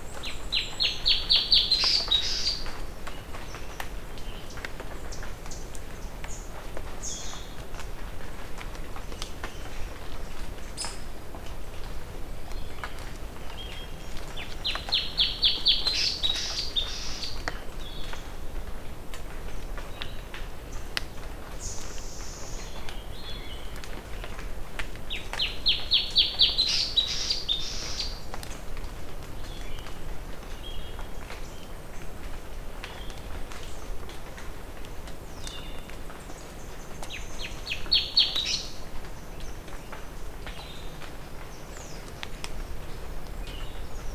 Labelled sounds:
East Andean Antbird (Drymophila caudata)
- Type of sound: song